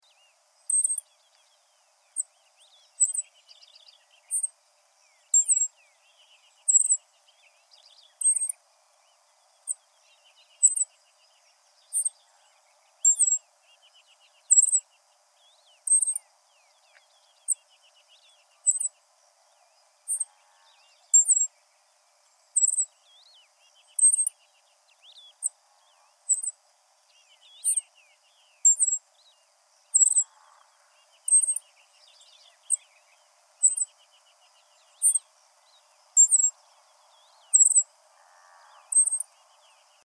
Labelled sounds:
Black-masked Finch (Coryphaspiza melanotis)
- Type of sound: call
- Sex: male
- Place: Andrelândia, Minas Gerais, Brazil
- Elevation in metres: 980
- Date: 2013-10-14 06:05